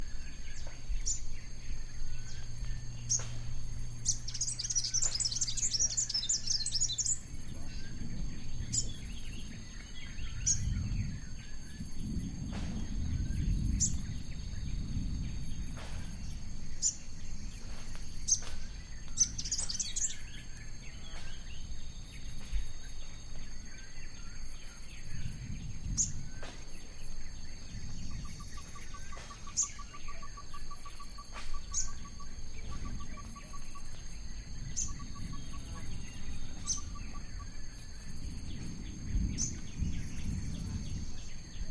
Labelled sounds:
Regal Sunbird (Cinnyris regius)
- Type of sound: call, song
- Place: Kahuzi-Biega National Park, Mount Bugulumiza, Congo (Democratic Republic)
- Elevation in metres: 2400
- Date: 2012-04-19